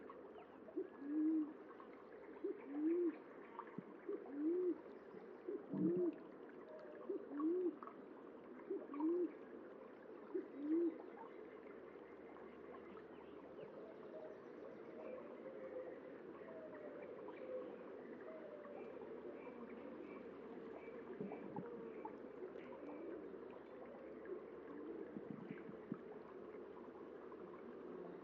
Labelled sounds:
Band-tailed Pigeon (Patagioenas fasciata)
- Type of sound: song